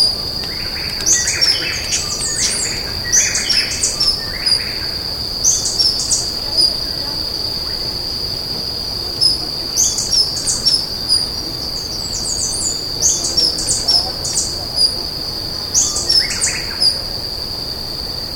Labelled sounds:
Golden-tailed Sapphire (Chrysuronia oenone)